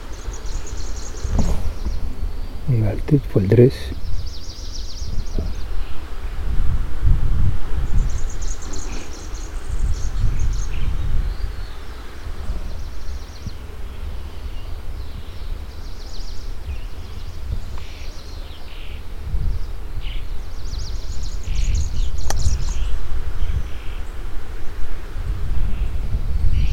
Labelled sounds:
Greater Yellow Finch (Sicalis auriventris)
- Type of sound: song